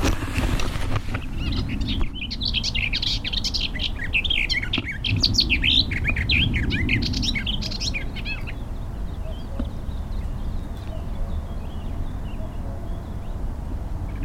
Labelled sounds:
Garden Warbler (Sylvia borin)
- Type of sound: song